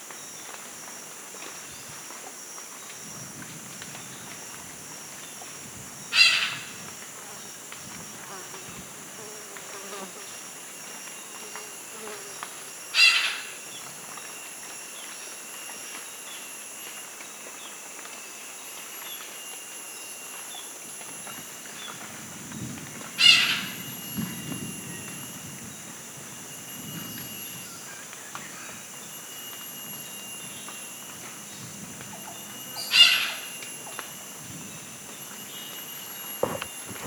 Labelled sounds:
Bornean Peacock-Pheasant (Polyplectron schleiermacheri)
- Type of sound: call
- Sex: male
- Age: adult
- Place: Ranau District (near Ranau), Bahagian Pantai Barat, Sabah, Malaysia
- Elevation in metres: 300
- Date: 2022-07-03 15:30